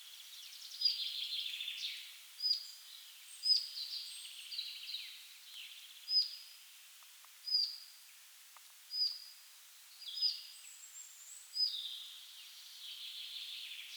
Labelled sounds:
Collared Flycatcher (Ficedula albicollis)
- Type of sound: call, song
- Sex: male
- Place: Bieszczadzki NP, Powiat bieszczadzki, Podkarpackie, Poland
- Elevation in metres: 700
- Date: 2020-05-16 10:50
- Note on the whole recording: 2 males, beech forest, slope, such as XC689979